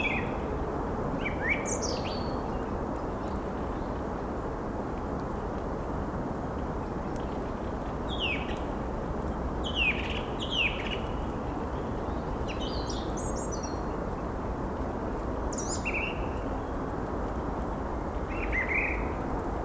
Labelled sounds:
Song Thrush (Turdus philomelos)
- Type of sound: song